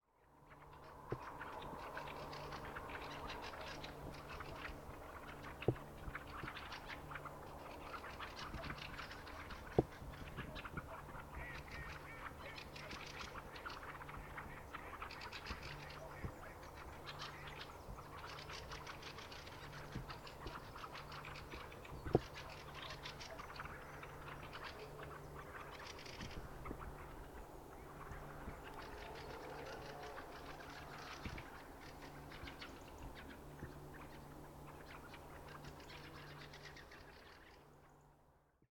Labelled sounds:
Fieldfare (Turdus pilaris)
- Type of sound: call, flight call
- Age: adult
- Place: Corbally Bay, Lough Neagh, United Kingdom
- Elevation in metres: 10
- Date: 2021-12-21 09:00
- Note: Flock of 50+ birds in orchard, individuals flying down into apple trees and / or back up into tall fringing poplars on cold, grey morning